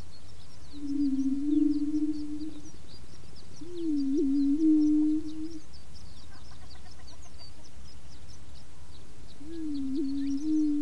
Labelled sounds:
Greater Prairie Chicken (Tympanuchus cupido)